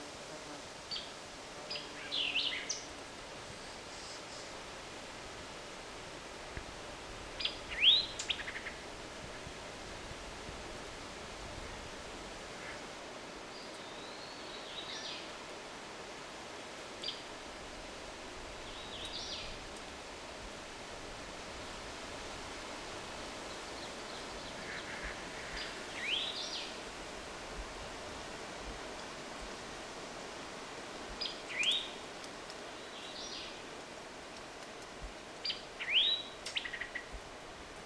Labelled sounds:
White-eyed Vireo (Vireo griseus)
- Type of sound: song
- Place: Belleplain State Forest, NJ, United States
- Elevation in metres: 10
- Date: 2012-05-17 07:30
- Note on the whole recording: variety of song types